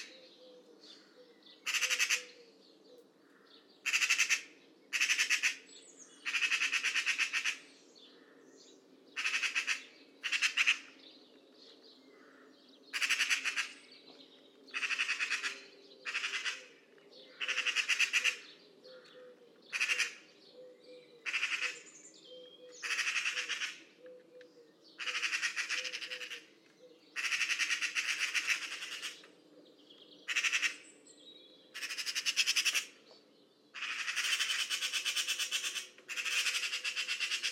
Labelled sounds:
Eurasian Magpie (Pica pica)
- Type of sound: alarm call